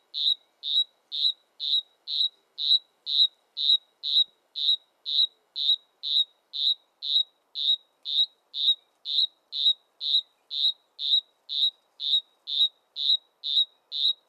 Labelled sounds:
Benguet Bush Warbler (Locustella seebohmi)
- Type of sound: song